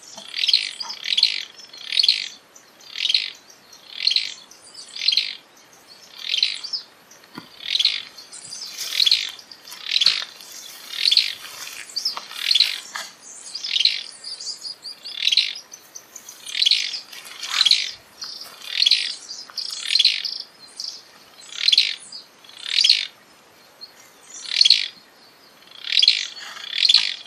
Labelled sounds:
Tawny-crowned Pygmy Tyrant (Euscarthmus meloryphus)
- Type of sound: song
- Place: Sítio Pau Preto, Potengi-CE, Ceará, Brazil
- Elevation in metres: 550
- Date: 2019-01-05 10:36